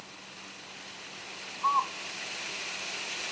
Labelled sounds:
Eurasian Bittern (Botaurus stellaris)
- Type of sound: nocturnal flight call
- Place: Skanörs södra stadspark, Vellinge Municipality, Skåne län, Sweden
- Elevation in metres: 0
- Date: 2020-09-28 03:10